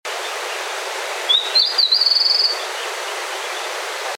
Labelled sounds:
White-spectacled Warbler (Phylloscopus intermedius)
- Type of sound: song
- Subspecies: intermedius
- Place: Emei Feng summit, China
- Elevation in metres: 1500
- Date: 2019-05-18 18:00